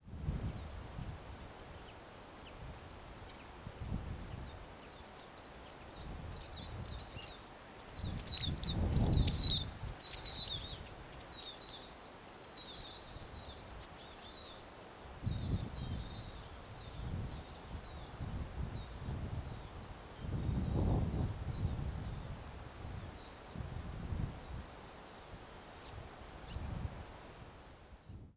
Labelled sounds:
Eurasian Siskin (Spinus spinus)
- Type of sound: flight call
- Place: Schlappinerjoch, Gargellen, Bez. Bludenz, Vorarlberg, Austria
- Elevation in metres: 2200
- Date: 2021-10-02 07:20